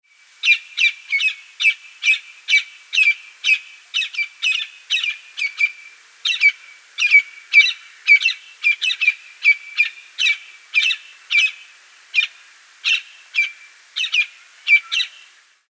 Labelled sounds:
Campo Flicker (Colaptes campestris)
- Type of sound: song
- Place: La Punilla -Santa Cecilia, Villa Giardino, Cordoba, Argentina